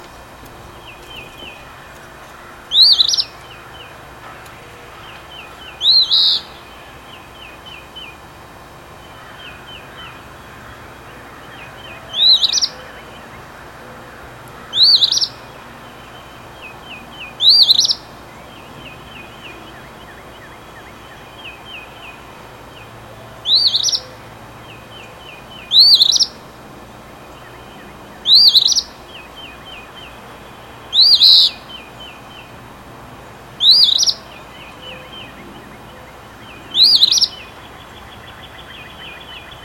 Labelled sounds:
Eastern Phoebe (Sayornis phoebe)
- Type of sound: song
- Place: Knoxville, Tennessee, United States
- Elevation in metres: 300
- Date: 2014-04-15 12:30